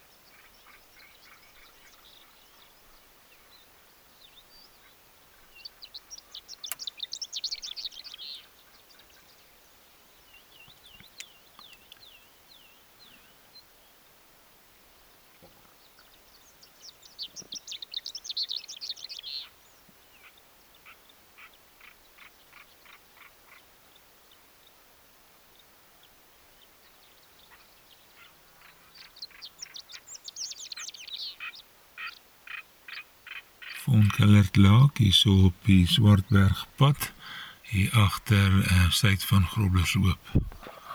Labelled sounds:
Fawn-colored Lark (Calendulauda africanoides)
- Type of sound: call